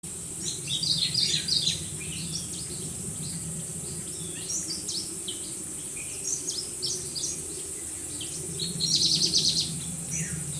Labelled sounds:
Grey-crowned Warbler (Phylloscopus tephrocephalus)
- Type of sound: call, song
- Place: Tatkon, Yamethin, Naypyidaw Union Territory, Myanmar
- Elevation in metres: 440
- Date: 2015-10-28 09:00